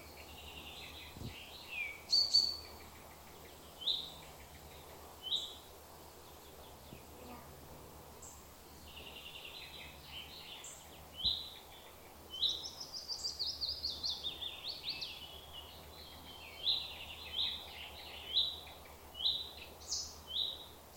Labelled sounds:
Blyth's Reed Warbler (Acrocephalus dumetorum)
- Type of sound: song